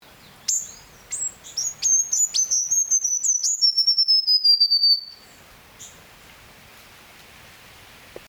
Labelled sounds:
White-rimmed Warbler (Myiothlypis leucoblephara)
- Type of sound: call, song
- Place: Teresópolis, Rio de Janeiro, Brazil
- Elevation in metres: 1200
- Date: 2017-10-06 13:30